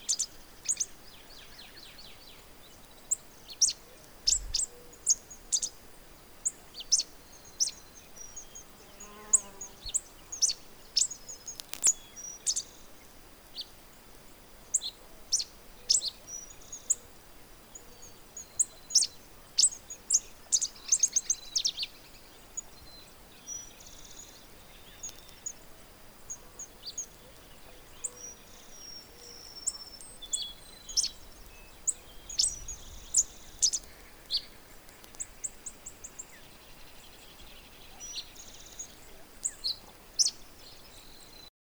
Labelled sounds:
Botteri's Sparrow (Peucaea botterii)
- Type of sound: song